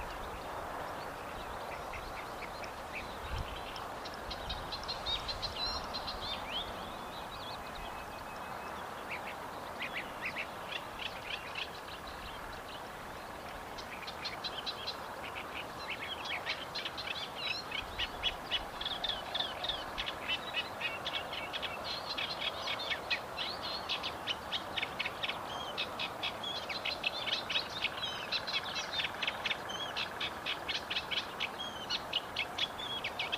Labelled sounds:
African Reed Warbler (Acrocephalus baeticatus)
- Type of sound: song